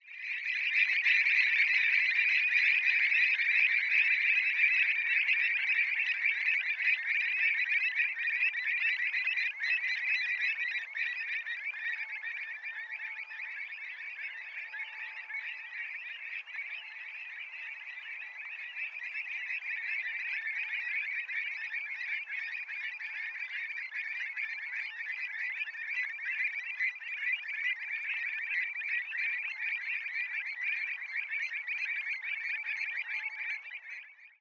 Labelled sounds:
Pied Avocet (Recurvirostra avosetta)
- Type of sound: alarm call, call
- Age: adult
- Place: Goedereede, Goeree-Overflakkee, South Holland, Netherlands
- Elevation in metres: 0
- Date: 2017-06-01 12:06
- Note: Colony